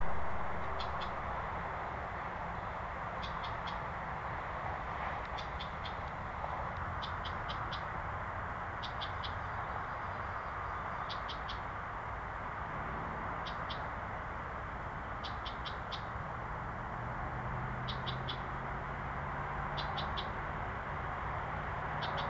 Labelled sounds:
Red-backed Shrike (Lanius collurio)
- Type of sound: alarm call
- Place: Cheboksary, gorod Cheboksary, Chuvashia, Russian Federation
- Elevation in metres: 160
- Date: 2013-06-26 13:00